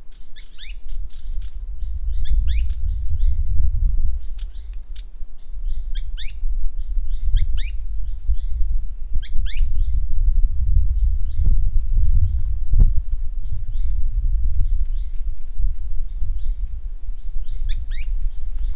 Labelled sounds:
Azara's Spinetail (Synallaxis azarae)
- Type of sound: song